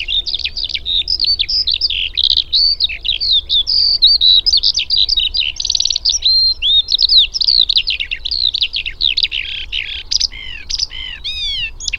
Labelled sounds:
Eurasian Skylark (Alauda arvensis)
- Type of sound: song